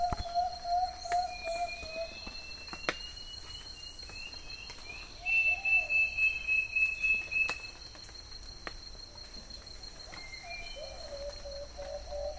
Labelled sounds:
Wing-banded Wren (Microcerculus bambla)
- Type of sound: song
- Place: Wildsumaco, 5km NW Guagua Sumaco, Napo, Ecuador
- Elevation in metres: 1400
- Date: 2014-10-06 08:00